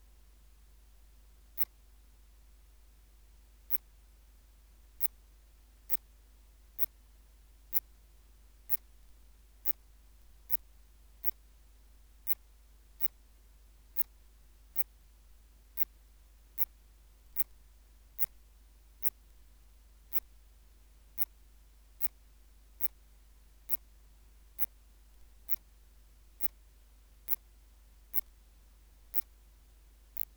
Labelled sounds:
Mediterranean Katydid (Phaneroptera nana)
- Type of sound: ? calling song